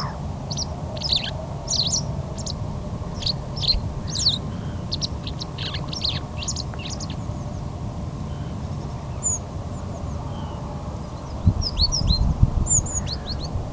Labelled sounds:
White Wagtail (Motacilla alba)
- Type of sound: autumn singing